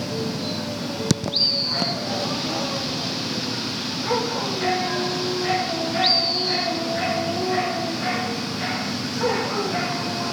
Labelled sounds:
Spotted Towhee (Pipilo maculatus)
- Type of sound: song
- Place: Nixon Ave, United States
- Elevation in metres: 1400
- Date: 2017-05-04 19:13